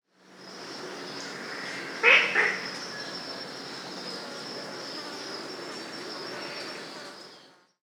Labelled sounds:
Red-necked Crake (Rallina tricolor)
- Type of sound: call
- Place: Kuranda, Mareeba Shire, Queensland, Australia
- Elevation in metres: 460
- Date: 2022-02-10 10:00